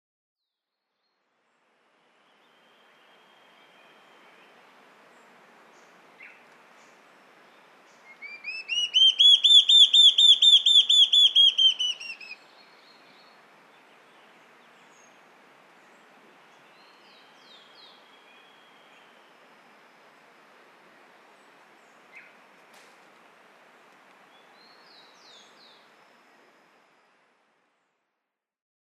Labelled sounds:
Large-tailed Antshrike (Mackenziaena leachii)
- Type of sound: song
- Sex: male
- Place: Delfim Moreira, Delfim Moreira, Minas Gerais, Brazil
- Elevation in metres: 1800
- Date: 2015-01-18 11:00